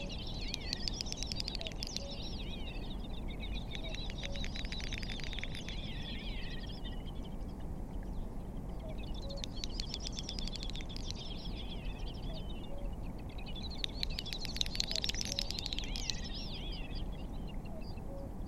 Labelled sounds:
Great Snipe (Gallinago media)